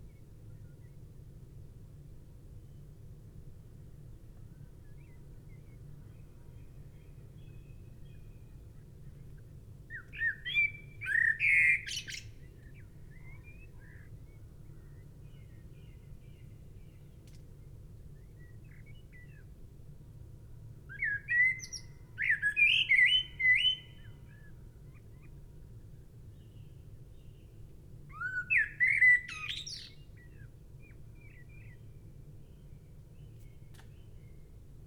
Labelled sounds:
Common Blackbird (Turdus merula)
- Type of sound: song